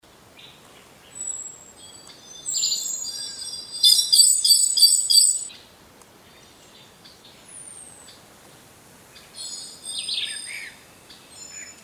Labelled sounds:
Blacksmith Thrush (Turdus subalaris)
- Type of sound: song
- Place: Capão Alto, Santa Catarina, Brazil
- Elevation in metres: 1100
- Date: 2013-01-13 10:00
- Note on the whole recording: Fazenda Pai João